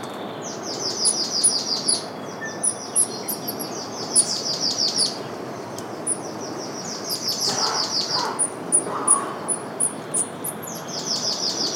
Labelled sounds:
Rifleman (Acanthisitta chloris)